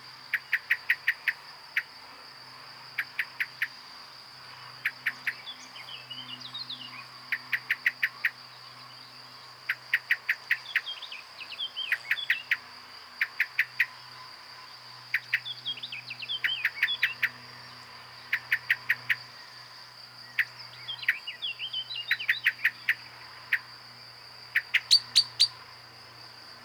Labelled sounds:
Common Blackbird (Turdus merula)
- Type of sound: alarm call